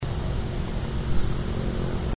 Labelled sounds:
Cinnamon Warbling Finch (Poospiza ornata)
- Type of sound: call
- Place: Aeropuerto de la ciudad de La Rioja, prov. La Rioja, Argentina
- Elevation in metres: 200
- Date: 2012-04-24